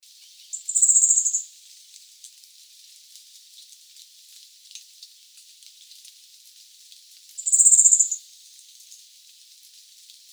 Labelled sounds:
White-throated Oxylabes (Oxylabes madagascariensis)
- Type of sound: call
- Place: Ranomafana National Park, Madagascar
- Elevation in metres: 950
- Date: 2012-11-12